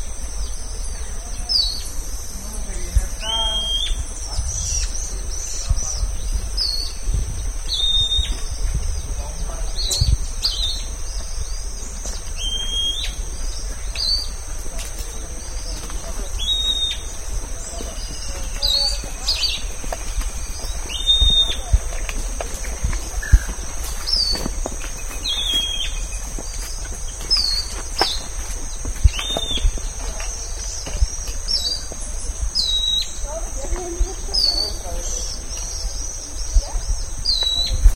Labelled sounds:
Rusty-margined Flycatcher (Myiozetetes cayanensis)
- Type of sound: song